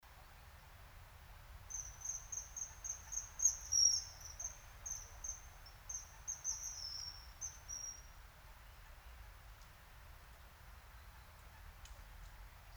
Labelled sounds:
Common Kingfisher (Alcedo atthis)
- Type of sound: call, flight call
- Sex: female, male
- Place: Córdoba, Córdoba, Andalucía, Spain
- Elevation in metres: 90
- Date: 2018-01-01